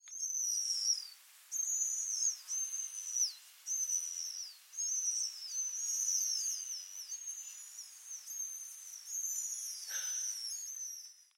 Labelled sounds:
Plain Swift (Apus unicolor)
- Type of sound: call, flight call
- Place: São Vicente, Madeira, Madeira, Portugal
- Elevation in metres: 320
- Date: 2016-09-23 11:00
- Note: Playing, calling and foraging in a fairly large group. Plain swifts are usually not very vocal. Except when they play. Mostly in the early evening